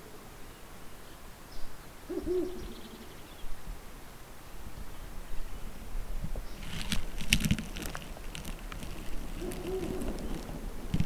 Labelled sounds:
Lesser Horned Owl (Bubo magellanicus)
- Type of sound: song
- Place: Valle Challhuaco, Bariloche (PN Nahuel Huapi), Río Negro, Argentina
- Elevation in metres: 1500
- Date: 2012-11-11 20:30
- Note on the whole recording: BLL 360-21 (Table 2). Lopez-Lanus (en prensa) New species of Bubo according to the bioacustic comparative analysis of Lesser Horned Owl (Bubo magellanicus) and other taxa of the Andes with the subspecies Bubo virginianus in America. Hornero